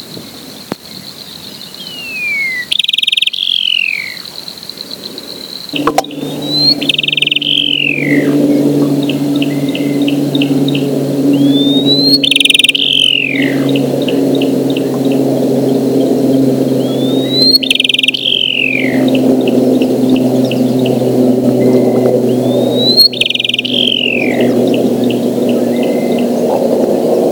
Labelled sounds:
African Rock Pipit (Anthus crenatus)
- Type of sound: song